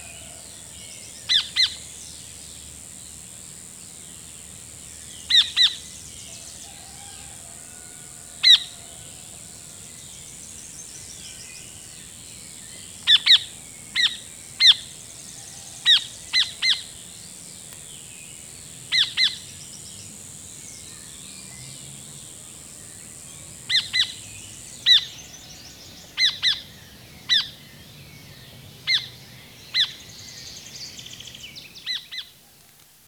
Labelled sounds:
Rufous Hornero (Furnarius rufus)
- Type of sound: call